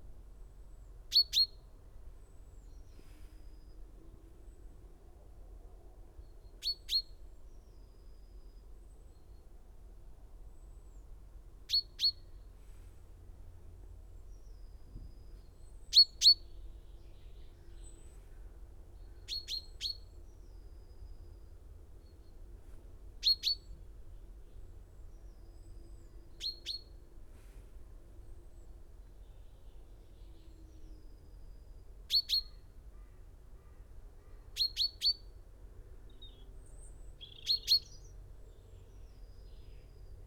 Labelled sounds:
Common Chaffinch (Fringilla coelebs)